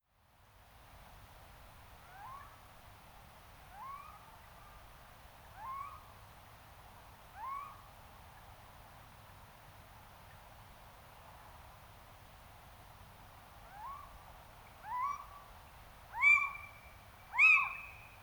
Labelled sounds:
Little Owl (Athene noctua)
- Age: adult
- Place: Merselo, Venray, Limburg, Netherlands
- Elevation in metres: 30
- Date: 2021-02-20 22:00